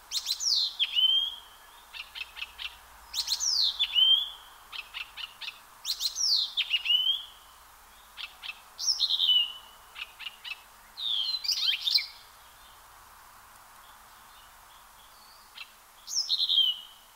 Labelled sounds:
Blyth's Reed Warbler (Acrocephalus dumetorum)